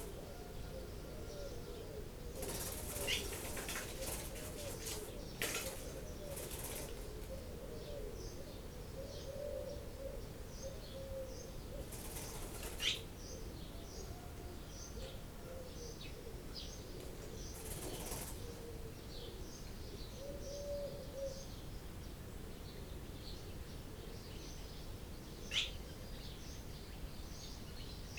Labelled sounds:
Barn Swallow (Hirundo rustica)